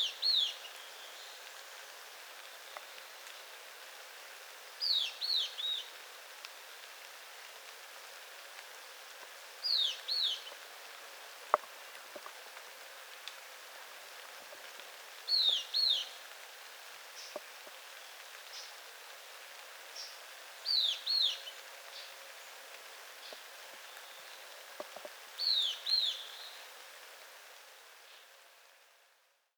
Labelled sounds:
Grey-breasted Flycatcher (Lathrotriccus griseipectus)
- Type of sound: call